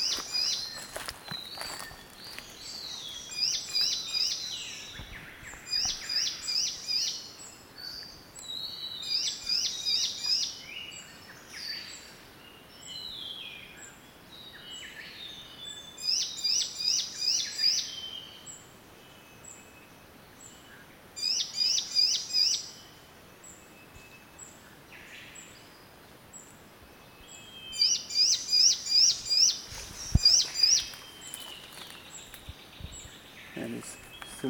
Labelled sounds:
Red-capped Forest Warbler (Artisornis metopias)
- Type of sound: call